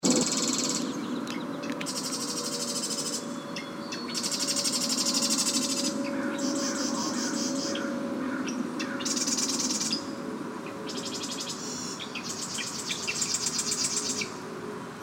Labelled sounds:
Marsh Wren (Cistothorus palustris)
- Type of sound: call, song
- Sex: male
- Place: San Francisco Peninsula (near San Francisco), San Francisco County, California, United States
- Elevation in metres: 10
- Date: 2019-05-29 11:30
- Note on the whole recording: The same males who I recorded at earlier continued till late into the afternoon counter singing. They were hardly quiet for sometime and soon would start again